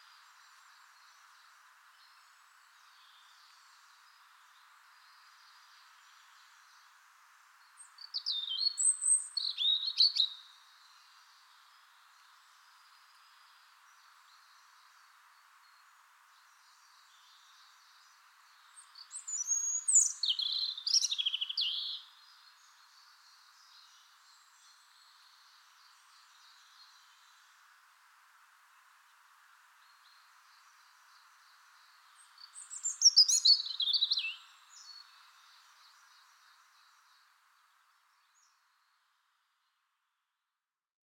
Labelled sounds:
European Robin (Erithacus rubecula)
- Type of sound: song